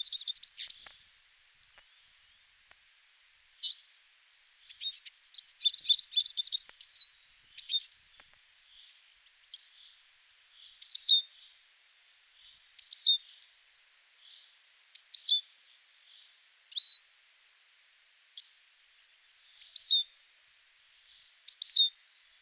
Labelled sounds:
Eurasian Siskin (Spinus spinus)